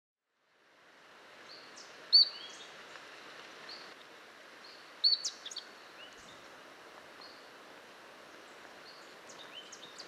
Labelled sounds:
White-vented Euphonia (Euphonia minuta)
- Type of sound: call, song
- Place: Altos del Maria area, Panama
- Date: 2015-02-26 14:00